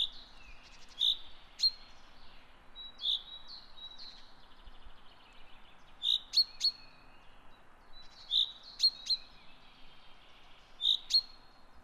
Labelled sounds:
Common Chaffinch (Fringilla coelebs)